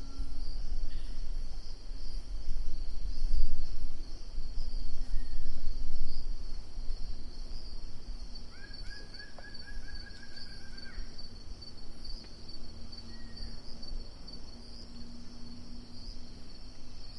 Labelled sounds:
Brazilian Tinamou (Crypturellus strigulosus)
- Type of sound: song